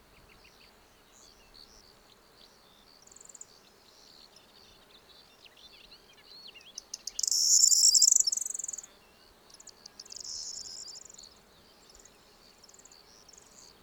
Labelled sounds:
Corn Bunting (Emberiza calandra)
- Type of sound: song